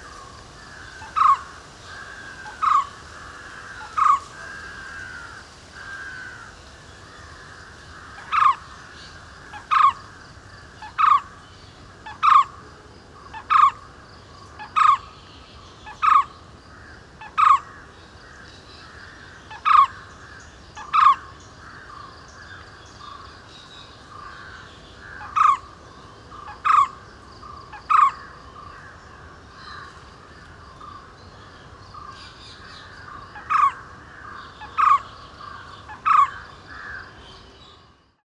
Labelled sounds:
White-cheeked Barbet (Psilopogon viridis)
- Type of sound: song